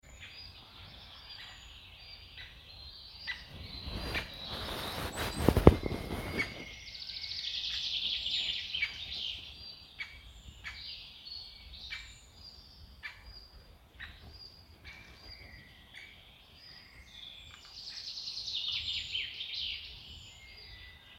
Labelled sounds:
White-backed Woodpecker (Dendrocopos leucotos)
- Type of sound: call
- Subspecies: lilfordi
- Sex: male
- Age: adult
- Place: Tisovac, Grad Pakrac, Požeško-slavonska županija, Croatia
- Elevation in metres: 550
- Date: 2023-05-13 08:30
- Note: habita: mature oak and beech forest